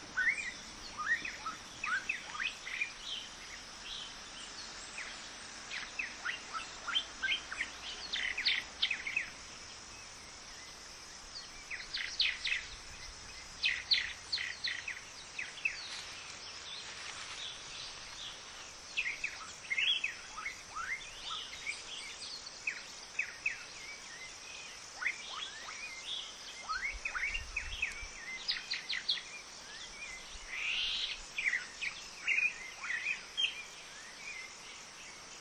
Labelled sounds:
Black-capped Donacobius (Donacobius atricapilla)
- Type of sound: song